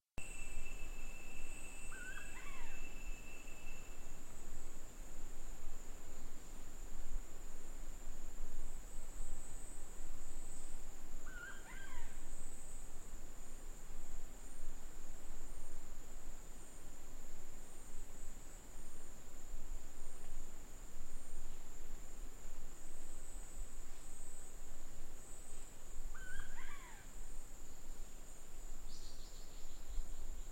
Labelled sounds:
Waved Woodpecker (Celeus undatus)
- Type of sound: call
- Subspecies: undatus
- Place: Iwokrama forest, Atta entrance road, Guyana
- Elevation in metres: 100
- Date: 2010-03-15 12:55